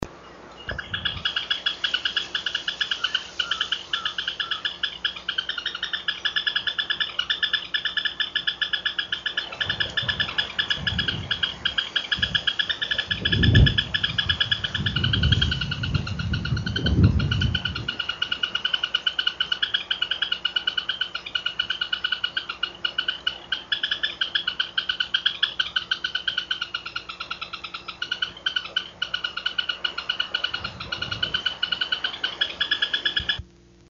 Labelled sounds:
Great Xenops (Megaxenops parnaguae)
- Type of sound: song
- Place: Tianguá, Serra da Ibiapaba, state of Ceará., Brazil
- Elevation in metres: 750
- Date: 2007-07-26